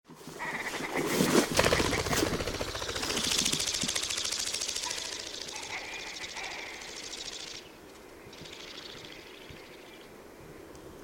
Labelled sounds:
Willow Ptarmigan (Lagopus lagopus)
- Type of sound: alarm call, call, flight call
- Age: adult
- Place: Lierne, Trøndelag, Norway
- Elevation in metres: 600
- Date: 2020-06-09 13:20
- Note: Flushed